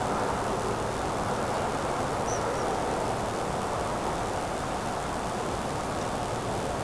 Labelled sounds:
Tree Pipit (Anthus trivialis)
- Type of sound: nocturnal flight call
- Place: Great Britain (near Highbridge), Somerset, England, United Kingdom
- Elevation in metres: 10
- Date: 2022-08-22 03:36
- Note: Not sure on this one